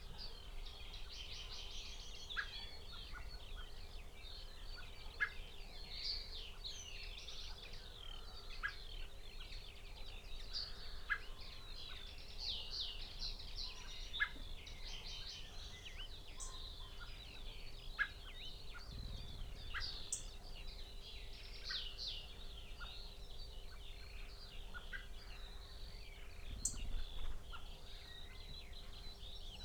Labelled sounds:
Willow Warbler (Phylloscopus trochilus)